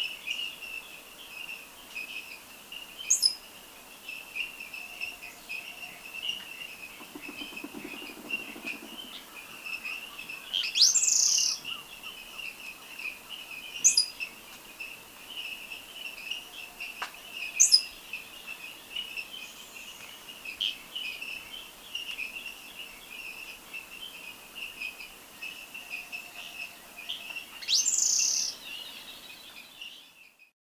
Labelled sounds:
Yellow-bellied Chat-Tyrant (Silvicultrix diadema)
- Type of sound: dawn song, song
- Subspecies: gratiosa
- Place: Esmeraldas: Cayapachupa, Cordillera de Toisán, Cotacachi-Cayapas Ecological Reserve, Ecuador
- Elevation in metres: 3200